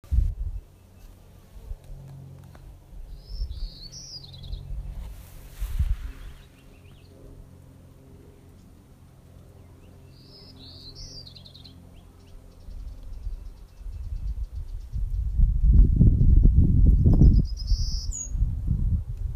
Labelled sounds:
Golden-cheeked Warbler (Setophaga chrysoparia)
- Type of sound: song
- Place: Texas (near San Antonio), Bexar County, Texas, United States
- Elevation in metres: 320
- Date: 2017-03-30 10:00
- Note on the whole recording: This male was calling type A and B song from an oak tree. Oak-juniper woodland